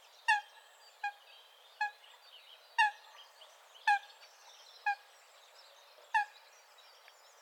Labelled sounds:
Eurasian Coot (Fulica atra)
- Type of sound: call
- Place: Arrondissement de Rennes (near Rennes), Ille-et-Vilaine, Bretagne, France
- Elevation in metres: 50
- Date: 2023-02-15 10:30